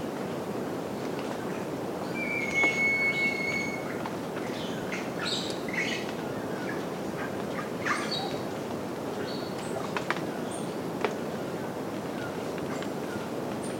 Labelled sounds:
Red-bellied Grackle (Hypopyrrhus pyrohypogaster)